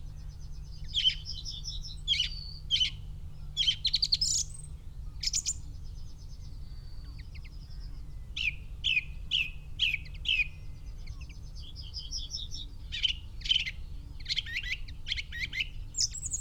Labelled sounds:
Song Thrush (Turdus philomelos)
- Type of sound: song